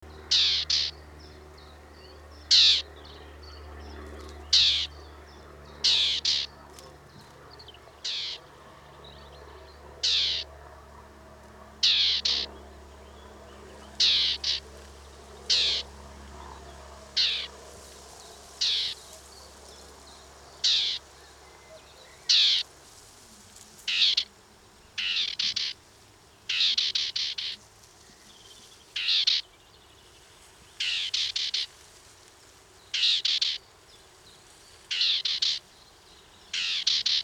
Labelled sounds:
Dartford Warbler (Curruca undata)
- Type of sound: call
- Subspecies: dartfordiensis
- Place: Fontainebleau, Seine-et-Marne, Île-de-France, France
- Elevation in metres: 130
- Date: 2015-05-12 09:30
- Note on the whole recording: An adult ( and the second member of the pair, sometimes briefly) with food in the beak to feed chicks